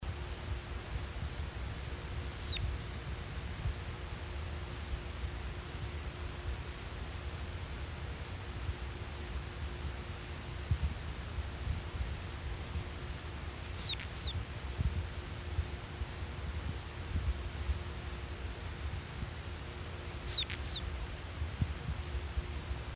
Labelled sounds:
Ash-breasted Sierra Finch (Geospizopsis plebejus)
- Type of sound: song
- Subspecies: naroskyi
- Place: Jujuy: 6 km S Laguna de Pozuelos, Argentina
- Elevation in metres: 3680
- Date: 2009-03-22 08:30
- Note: Tape ref. B 342-348